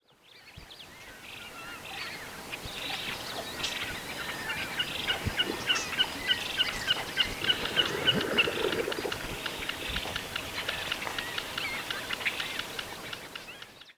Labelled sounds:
Wilson's Snipe (Gallinago delicata)
- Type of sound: call
- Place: Monte Vista NWR, Rio Grande Co., Colorado, United States
- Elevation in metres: 2300
- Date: 2022-07-23 6:10